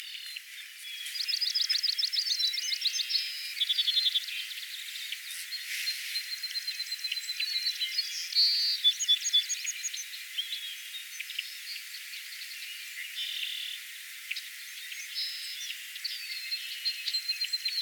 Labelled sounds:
Savannah Sparrow (Passerculus sandwichensis)
- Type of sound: song
- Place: Hawk Rise Sanctuary (near Linden), Union County, New Jersey, United States
- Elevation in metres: 0
- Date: 2019-04-25 07:00
- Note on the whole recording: See-Say